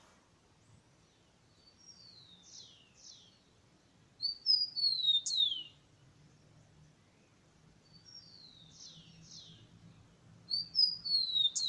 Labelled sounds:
Rufous-collared Sparrow (Zonotrichia capensis)
- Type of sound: call, song
- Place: Villa Inés, Bogotá, Colombia
- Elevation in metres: 2600
- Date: 2018-06-14 05:30
- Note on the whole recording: Very clear Sound, Originally recorded in 3gpp format. Cuted and reencoded using Audacity